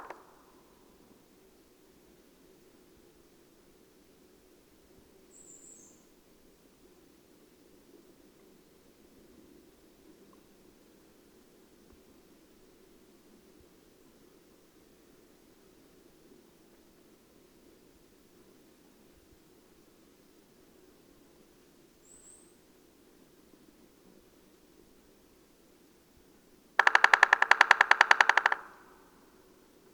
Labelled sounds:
Eurasian Three-toed Woodpecker (Picoides tridactylus)
- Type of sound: drumming